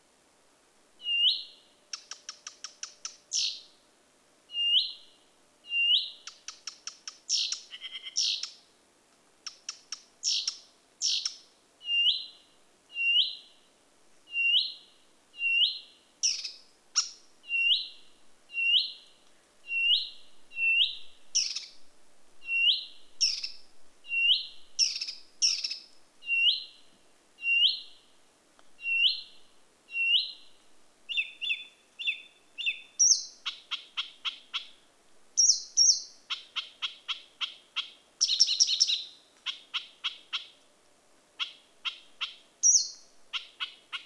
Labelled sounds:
Blyth's Reed Warbler (Acrocephalus dumetorum)